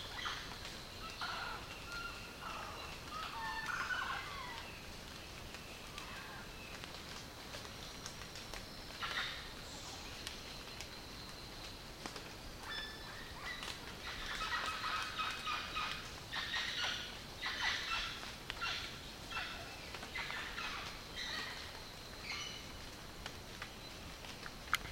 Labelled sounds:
Southern Mealy Amazon (Amazona farinosa)
- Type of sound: call